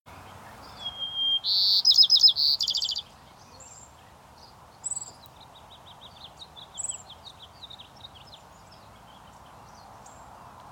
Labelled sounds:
White-crowned Sparrow (Zonotrichia leucophrys)
- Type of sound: song
- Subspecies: pugetensis
- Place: San Juan Commons (near Port Townsend), Jefferson County, Washington, United States
- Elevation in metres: 10
- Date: 2021-03-26 08:30